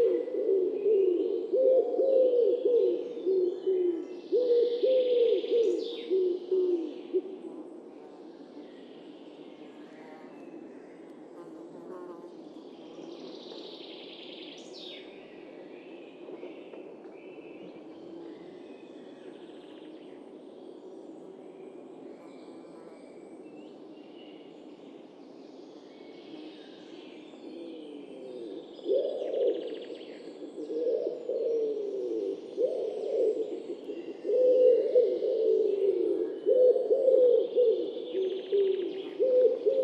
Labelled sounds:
Common Wood Pigeon (Columba palumbus)
- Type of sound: song